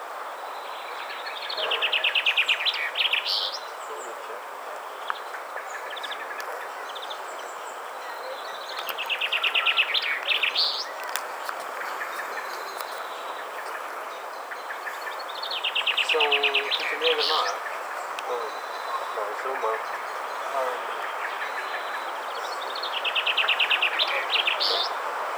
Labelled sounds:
Common Chaffinch (Fringilla coelebs)
- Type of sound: song
- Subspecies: maderensis
- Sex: male
- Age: adult
- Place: Quinta do Santo da Serra (near Santo António da Serra), Machico, Madeira, Portugal
- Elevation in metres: 700
- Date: 2024-04-25 10:30